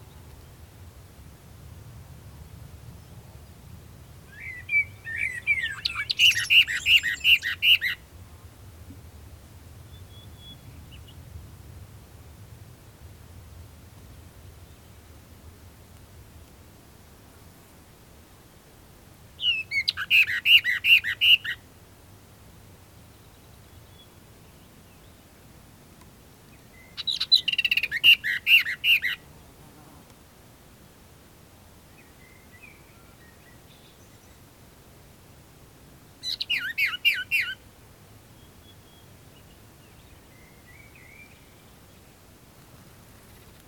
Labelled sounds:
Western Orphean Warbler (Curruca hortensis)
- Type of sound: song